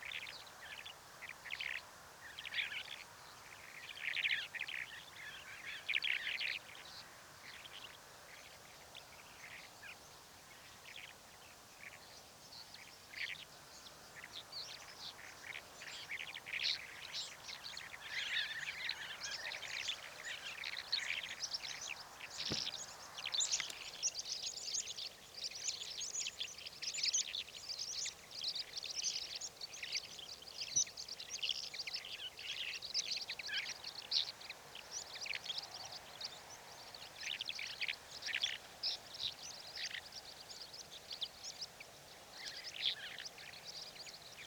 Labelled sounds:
Calandra Lark (Melanocorypha calandra)